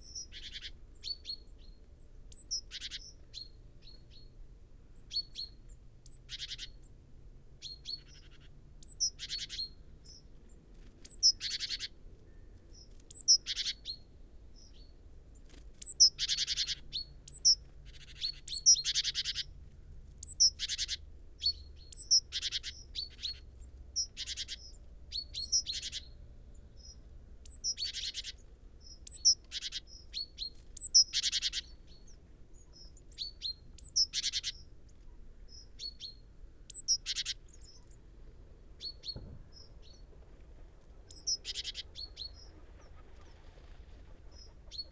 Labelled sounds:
Great Tit (Parus major)
- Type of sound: call